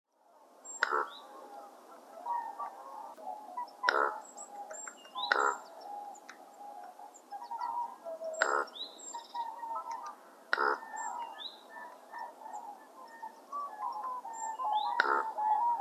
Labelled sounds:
Northern Raven (Corvus corax)
- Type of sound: call
- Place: Saunja, Noarootsi Parish, Lääne maakond, Estonia
- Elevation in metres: 0
- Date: 2017-03-24 08:13
- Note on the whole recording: In nesting area Recorded from webcam White-tailed eagle (Merikotkas) Saunja bay, Lääne County, Estonia